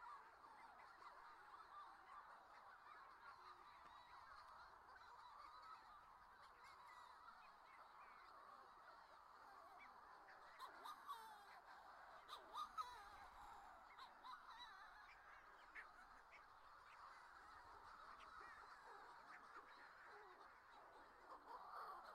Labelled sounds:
Manx Shearwater (Puffinus puffinus)
- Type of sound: call